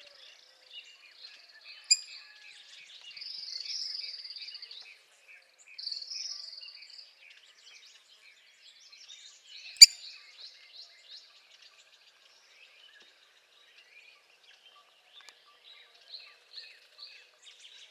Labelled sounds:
Tropical Kingbird (Tyrannus melancholicus)
- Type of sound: call